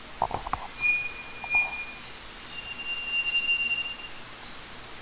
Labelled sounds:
Rufous-throated Solitaire (Myadestes genibarbis)
- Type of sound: song
- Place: Quilesse Forest Reserve, east of Soufriere, St. Lucia, St Lucia
- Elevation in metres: 300
- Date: 1994-04-24